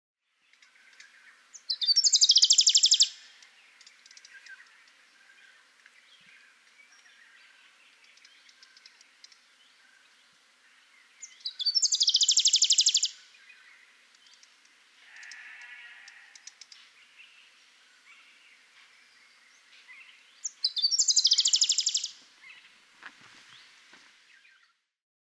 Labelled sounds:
Variable Sunbird (Cinnyris venustus)
- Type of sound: song
- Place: Harenna Forest, Ethiopia
- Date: 2015-12-12 10:00